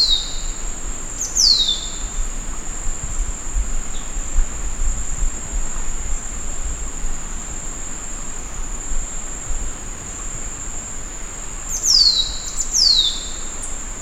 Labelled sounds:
White-throated Shrike-Tanager (Lanio leucothorax)
- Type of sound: song